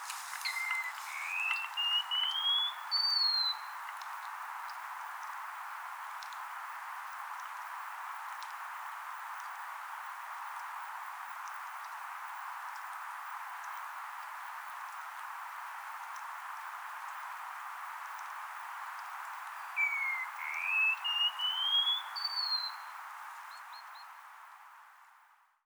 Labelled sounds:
Wallcreeper (Tichodroma muraria)
- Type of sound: song
- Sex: male
- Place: Innertkirchen, Oberhasli, Canton of Bern, Switzerland
- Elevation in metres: 2000
- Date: 2022-10-29 10:30